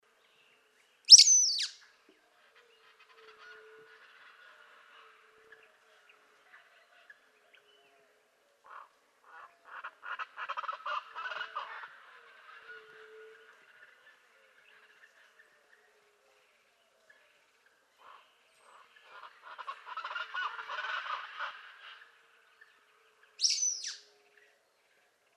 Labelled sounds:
Sulphur-bellied Flycatcher (Myiodynastes luteiventris)
- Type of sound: call
- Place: Cañón Cieneguilla, Alamos, Sonora, MX, Mexico
- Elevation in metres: 400
- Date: 2018-05-14 07:20
- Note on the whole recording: widely spaced calls